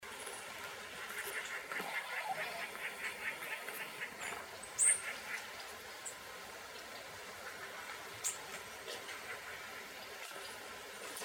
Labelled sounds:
Yellow-billed Cacique (Amblycercus holosericeus)